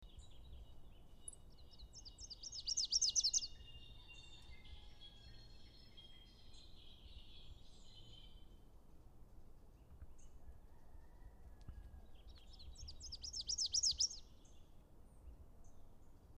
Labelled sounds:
Slate-throated Whitestart (Myioborus miniatus)
- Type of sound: song
- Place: Contreras Mexico DF, Mexico
- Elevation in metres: 2500
- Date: 2006-02-11 9:00